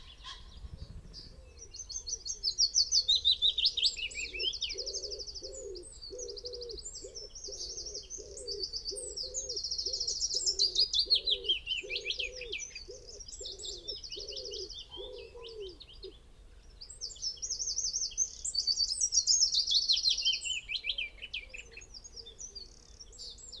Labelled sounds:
Willow Warbler (Phylloscopus trochilus)
- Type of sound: call, song
- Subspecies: trochilus
- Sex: male
- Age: adult
- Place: Ryedale District, (near West Lutton), North Yorkshire, England, United Kingdom
- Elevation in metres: 100
- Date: 2022-04-18 07:19
- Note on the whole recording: Willow warbler song ... dpa 4060s clipped to bag to Zoom H5 ... from unattended time edited extended recording ... background noise